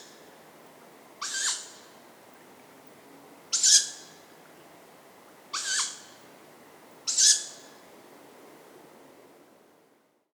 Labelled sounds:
Tawny Owl (Strix aluco)
- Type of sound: begging call